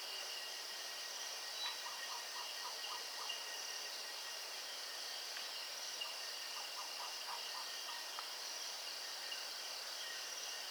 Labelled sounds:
Bates's Nightjar (Caprimulgus batesi)
- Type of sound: song